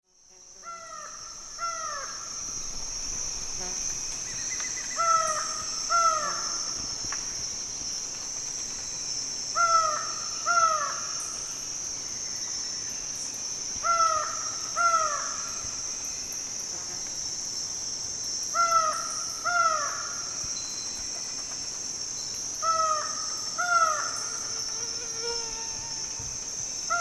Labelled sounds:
Lined Forest Falcon (Micrastur gilvicollis)
- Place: saint-Georges, piste de Saut Maripa, French Guiana
- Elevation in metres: 40
- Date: 2011-09-15
- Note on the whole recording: early morning, just before dawn